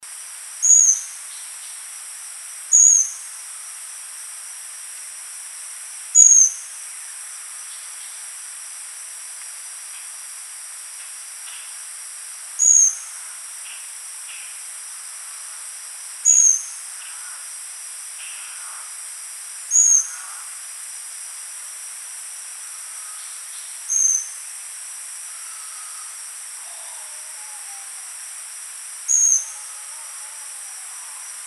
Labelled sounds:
New Georgia Dwarf Kingfisher (Ceyx collectoris)
- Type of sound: call
- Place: Kolombangara, Hambere-Camp Prof route 450-600m, New Georgia Group, Western Province, Solomon Islands
- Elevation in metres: 600
- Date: 2015-09-05 13:26
- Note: New Georgia Dwarf Kingfisher C. collectoris